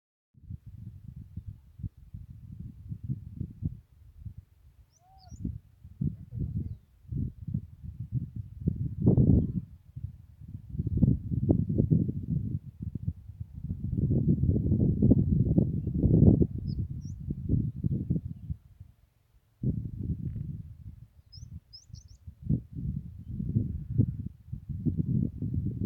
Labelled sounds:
Horned Lark (Eremophila alpestris)
- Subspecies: peregrina
- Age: adult
- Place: Toca, Boyacá, Colombia
- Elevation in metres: 2700
- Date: 2017-10-12 10:00